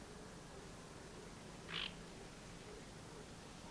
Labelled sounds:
Baillon's Crake (Zapornia pusilla)
- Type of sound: nocturnal flight call
- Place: Arrondissement de Chinon (near Savigné-sur-Lathan), Indre-et-Loire, Centre-Val de Loire, France
- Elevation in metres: 90
- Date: 2023-06-09 00:37